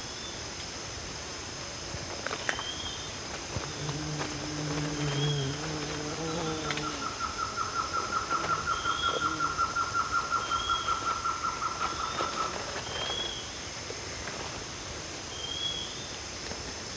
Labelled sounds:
Blue-crowned Trogon (Trogon curucui)
- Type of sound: song